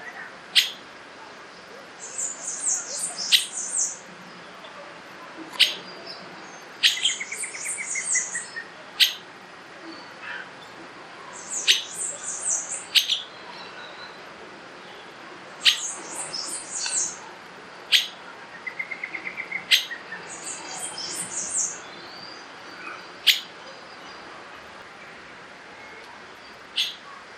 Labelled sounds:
Streaked Flycatcher (Myiodynastes maculatus)
- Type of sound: song